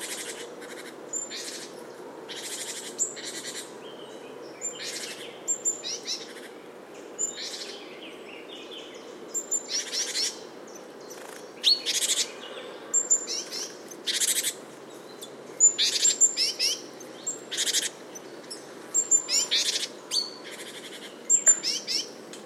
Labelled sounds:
Great Tit (Parus major)